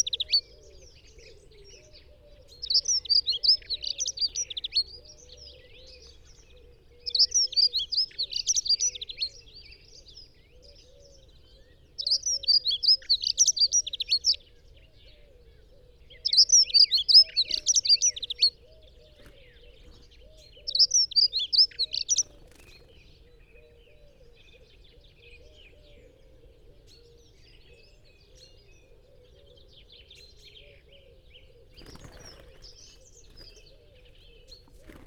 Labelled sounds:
Dunnock (Prunella modularis)
- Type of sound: song